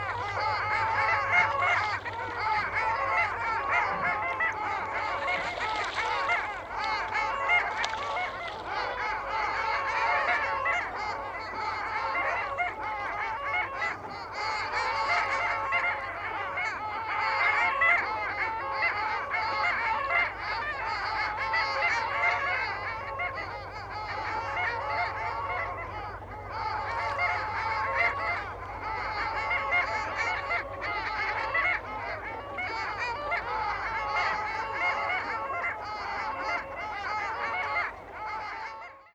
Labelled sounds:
Long-tailed Duck (Clangula hyemalis)
- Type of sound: song